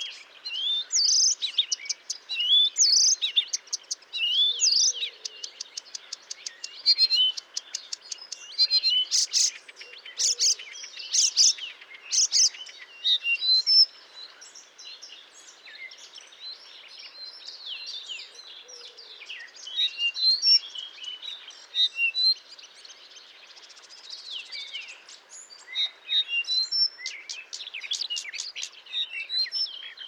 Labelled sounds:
Blyth's Reed Warbler (Acrocephalus dumetorum)
- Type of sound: song